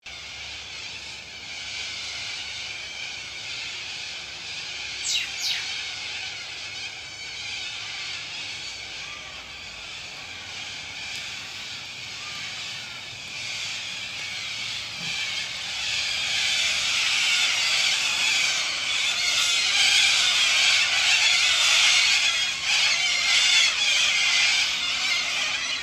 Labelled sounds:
Little Corella (Cacatua sanguinea)
- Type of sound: call
- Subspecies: gymnopis
- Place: Berry, City of Shoalhaven, New South Wales, Australia
- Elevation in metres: 10
- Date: 2021-03-09 06:43